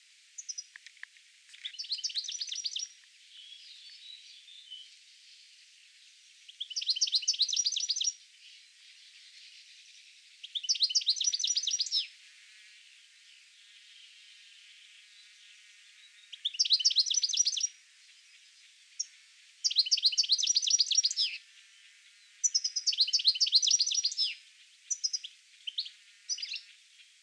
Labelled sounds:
European Goldfinch (Carduelis carduelis)
- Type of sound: song
- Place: Gedser, Gedser bird observatory and ringing station (GFU), Denmark
- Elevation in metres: 8
- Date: 2010-06-27 10:01